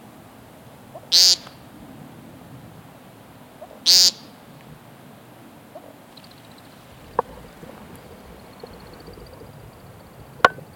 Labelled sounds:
American Woodcock (Scolopax minor)
- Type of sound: peent and display flight